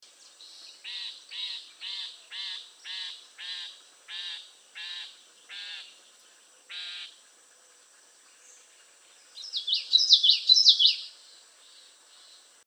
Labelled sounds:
Loggerhead Shrike (Lanius ludovicianus)
- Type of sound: call
- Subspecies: excubitorides
- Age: adult
- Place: San Bernardino National Wildlife Refuge, Cochise County, Arizona, United States
- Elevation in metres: 1100
- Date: 2022-08-13 07:43